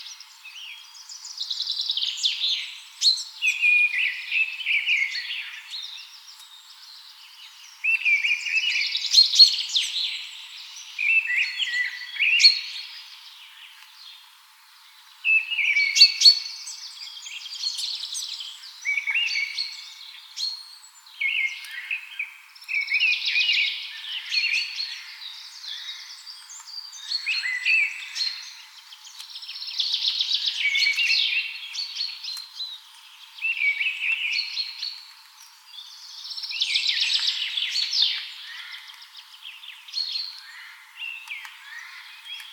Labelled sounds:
Mistle Thrush (Turdus viscivorus)
- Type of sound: song